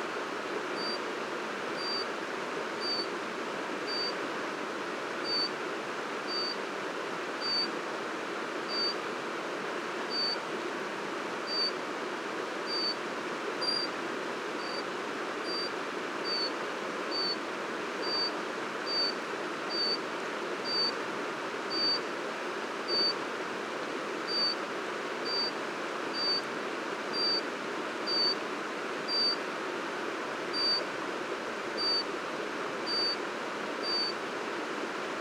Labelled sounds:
Plumbeous Water Redstart (Phoenicurus fuliginosus)
- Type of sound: call